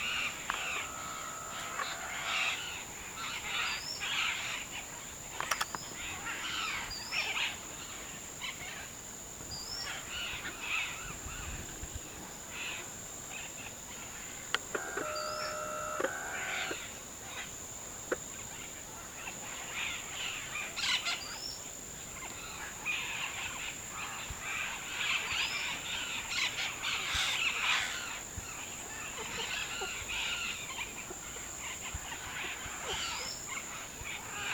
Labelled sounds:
Blue-crowned Parakeet (Thectocercus acuticaudatus)
- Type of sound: song